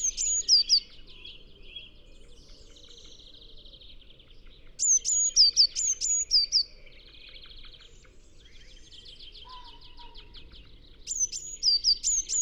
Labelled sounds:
Eurasian Blue Tit (Cyanistes caeruleus)
- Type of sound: call